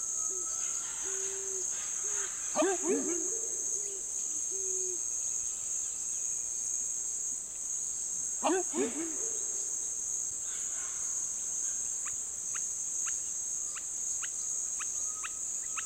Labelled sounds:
Horned Screamer (Anhima cornuta)
- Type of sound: song